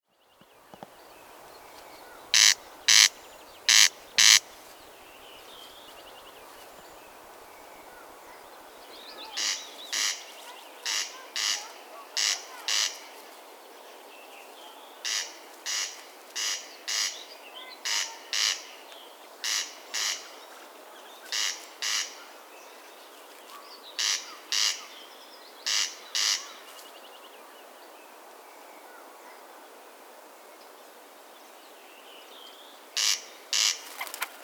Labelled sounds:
Corn Crake (Crex crex)
- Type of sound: song
- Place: Tullisaari, Helsinki, Uusimaa, Finland
- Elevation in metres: 0
- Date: 2017-06-04 17:37
- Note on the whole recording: Not same bird as XC373830